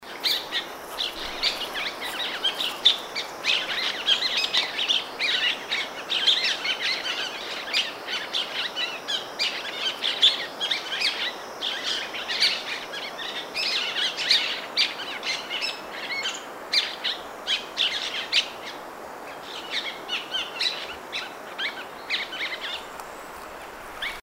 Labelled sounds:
Black Bulbul (Hypsipetes leucocephalus)
- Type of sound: call
- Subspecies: psaroides
- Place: Sengor, Bhutan
- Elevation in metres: 3000
- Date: 2012-11-17 10:00